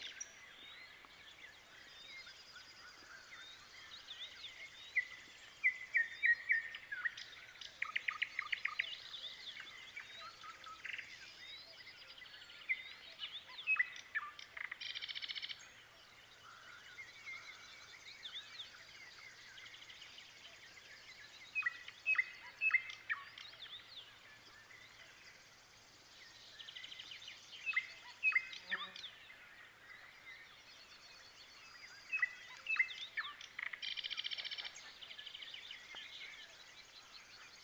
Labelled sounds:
Thrush Nightingale (Luscinia luscinia)
- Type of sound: song